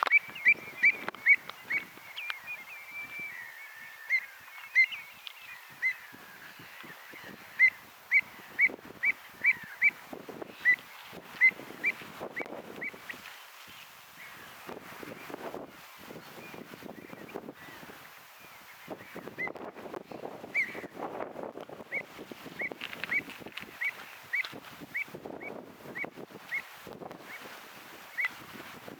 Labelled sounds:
Pied Avocet (Recurvirostra avosetta)
- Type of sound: call
- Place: Titchwell Marsh, Norfolk, United Kingdom
- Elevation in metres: 0
- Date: 2020-05-16 14:55
- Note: Comments: None. Recording modifications: HPF 1000 Hz, 12 dB. Modified using Audacity. Recorded using Olympus LS-P1. Habitat (inc. vegetation and level): Freshwater lagoon in a coastal marsh. Bird wading in water. Behaviour: Bird calling while wading. Sex (with ID cues): None. Weather and other conditions: Cloudy and windy afternoon. Comments on other birds: None